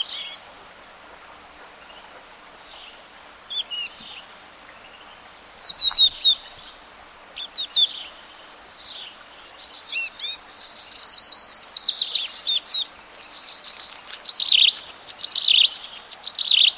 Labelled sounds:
Yellow-bellied Prinia (Prinia flaviventris)
- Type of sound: song